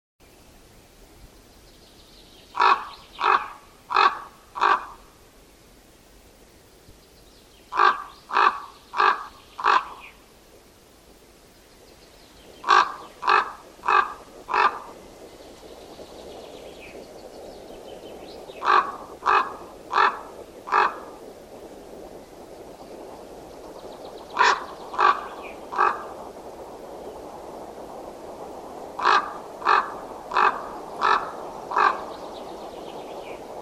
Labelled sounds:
Northern Raven (Corvus corax)
- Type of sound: call
- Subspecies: laurencei
- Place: Kozi moghili, Strelcha, Pazardzhik Province, Bulgaria
- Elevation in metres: 650
- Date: 2015-05-27 10:51